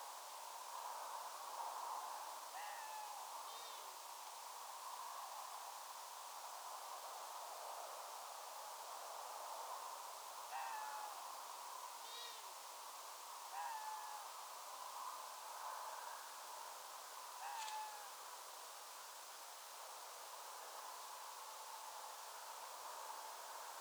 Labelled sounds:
Long-eared Owl (Asio otus)
- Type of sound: song